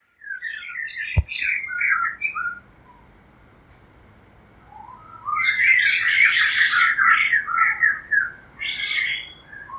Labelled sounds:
White-crested Laughingthrush (Garrulax leucolophus)
- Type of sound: song
- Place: Mount Faber Park, Singapore
- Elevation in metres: 100
- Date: 2020-11-28 18:00